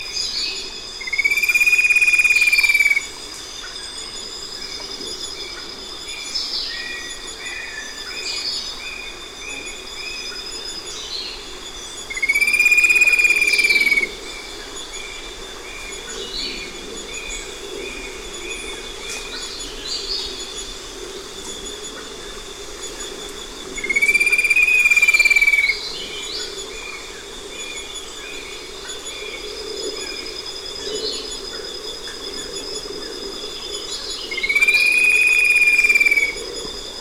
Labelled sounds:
Sucre Antpitta (Grallaricula cumanensis)
- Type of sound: song
- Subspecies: pariae
- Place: Paria peninsula hills, Sucre, Venezuela
- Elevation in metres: 600
- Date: 1994-04-01
- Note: ID certainty 100%. (Archiv. tape 9 side A track 6 seq. A)